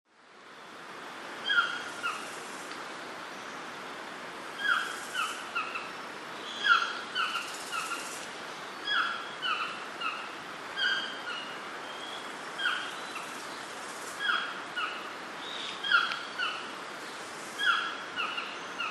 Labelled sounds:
Yellow-throated Toucan (Ramphastos ambiguus)
- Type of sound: song
- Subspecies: ambiguus
- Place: San Juan - Palanda, Zamora Chinchipe, Ecuador
- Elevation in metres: 1400
- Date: 2016-10-15 17:30